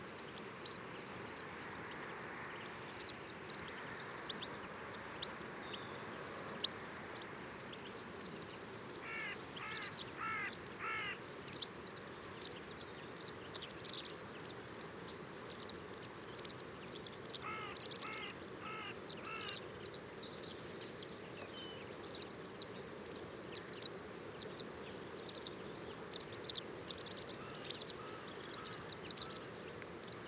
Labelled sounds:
White Wagtail (Motacilla alba)
- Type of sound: flight call
- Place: Biscarrosse, Landes, Nouvelle-Aquitaine, France
- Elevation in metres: 20
- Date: 2019-10-20 09:00